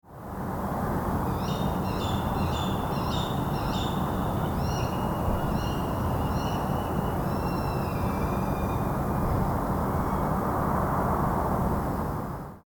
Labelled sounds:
Tawny Owl (Strix aluco)
- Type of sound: call
- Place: Pihlajamäki, Helsinki, Uusimaa, Finland
- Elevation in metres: 40
- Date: 2020-08-18 22:44